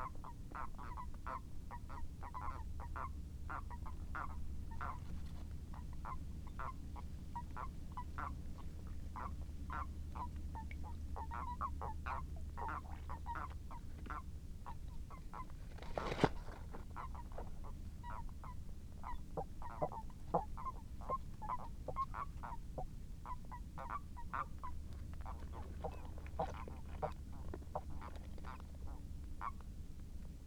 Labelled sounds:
Common Toad (Bufo bufo)
- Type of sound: advertisement call